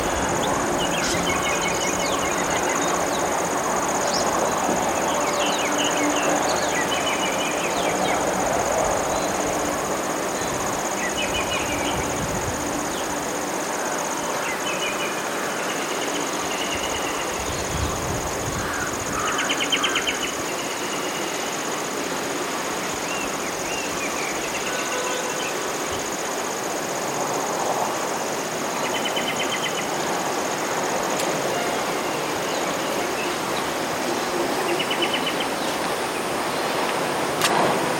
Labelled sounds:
Indian Blackbird (Turdus simillimus)
- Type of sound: song
- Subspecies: nigropileus
- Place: Valvan Dam, Lonavala, India
- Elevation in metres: 600
- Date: 2011-04-07 18:44
- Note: Two types of Blackbird calls. Bit noisy background